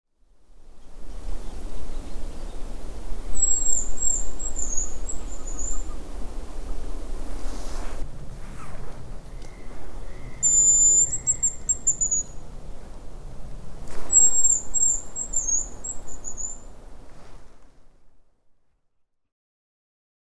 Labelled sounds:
Hazel Grouse (Tetrastes bonasia)
- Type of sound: call, song
- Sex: male
- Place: Hartmanice, Klatovy District, Plzeň Region, Czech Republic
- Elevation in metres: 950
- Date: 2017-02-27 11:00